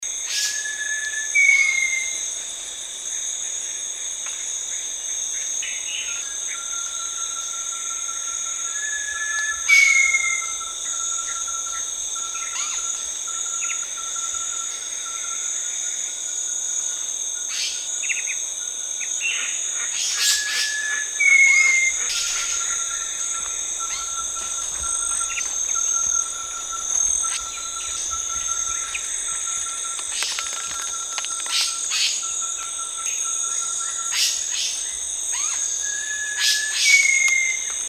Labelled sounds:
Eastern Bearded Greenbul (Criniger chloronotus)
- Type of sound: song
- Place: Korup National Park, Cameroon
- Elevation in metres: 100
- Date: 2012-03-29
- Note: Skulking bird keeping to the undergrowth, first thought it was an Alethe but realized after I had loaded it